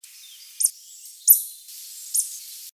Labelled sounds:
Eurasian Woodcock (Scolopax rusticola)
- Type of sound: flight call
- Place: Solingen, Düsseldorf, Nordrhein-Westfalen, Germany
- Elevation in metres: 70
- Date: 2016-06-18 21:52
- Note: Three Calls automatically recorded (Pettersson D500x): 21:52, 21:57, 22:19